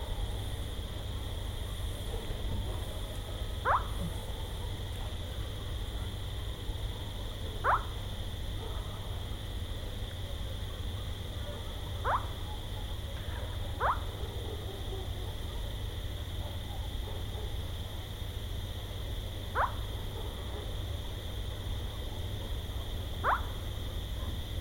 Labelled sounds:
Indian Scops Owl (Otus bakkamoena)